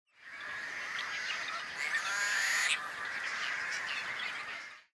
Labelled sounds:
Tricolored Blackbird (Agelaius tricolor)
- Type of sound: song
- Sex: male
- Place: Jacumba Hot Springs, pond and marsh, San Diego County, California, United States
- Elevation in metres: 850
- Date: 2015-04-27 08:52
- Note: in colony